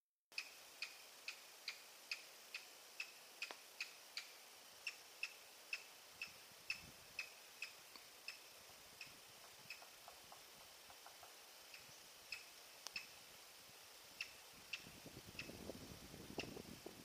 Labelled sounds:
Black-backed Woodpecker (Picoides arcticus)
- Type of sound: call
- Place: Deschutes County, Oregon, United States
- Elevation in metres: 1400
- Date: 2016-06-11 15:31
- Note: Calling near its presumed nest in a burned snag and in the central Oregon Cascade Mountains